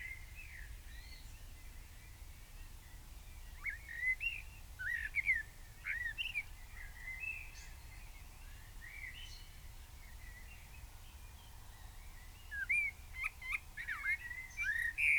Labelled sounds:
Common Blackbird (Turdus merula)
- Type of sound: song
- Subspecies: merula
- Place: Ryedale District, (near Helperthorpe), North Yorkshire, England, United Kingdom
- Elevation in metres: 80
- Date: 2020-04-08 05:06